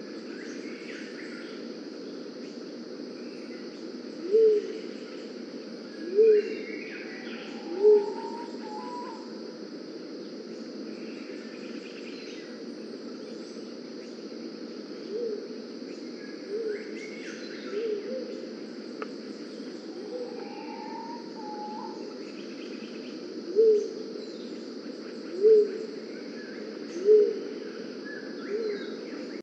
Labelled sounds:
Black-chinned Fruit Dove (Ptilinopus leclancheri)
- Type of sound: song